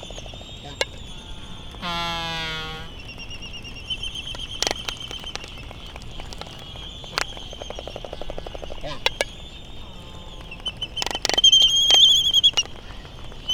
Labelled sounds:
Laysan Albatross (Phoebastria immutabilis)